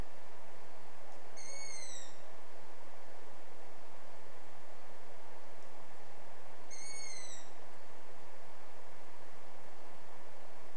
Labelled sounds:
Long-eared Owl (Asio otus)
- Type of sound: begging call
- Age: juvenile
- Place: Ballons, Drôme, Auvergne-Rhône-Alpes, France
- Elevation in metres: 750
- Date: 2020-06-16 21:50
- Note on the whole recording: SM4